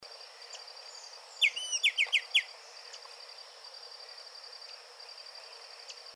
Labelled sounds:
White-winged Becard (Pachyramphus polychopterus)
- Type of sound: song
- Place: Parque Estadual Intervales, SP, Brazil
- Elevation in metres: 850
- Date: 2011-02-15 14:20
- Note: Natural song from a male. Perched about 4m up in small trees in grass and scrub under scattered trees